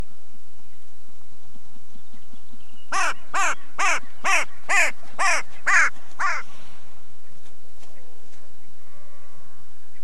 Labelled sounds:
Hooded Crow (Corvus cornix)
- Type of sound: call
- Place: Derrynafinnia, County Cork, Ireland
- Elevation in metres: 0
- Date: 2021-07-08 8:00